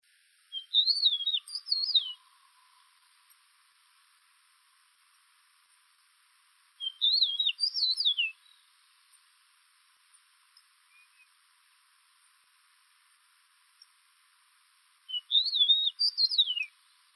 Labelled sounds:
Plumbeous Seedeater (Sporophila plumbea)
- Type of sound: song
- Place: Ferreira Gomes, Amapá, Brazil
- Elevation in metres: 70
- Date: 2017-06-19 09:30